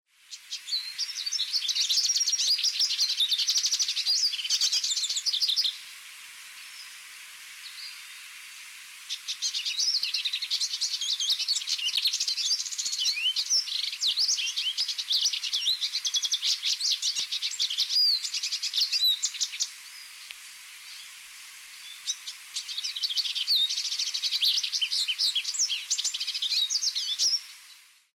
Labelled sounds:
Andean Siskin (Spinus spinescens)
- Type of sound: song
- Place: Bogota, Quebrada la Vieja, Colombia
- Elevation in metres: 2700
- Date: 2002-12-12 07:00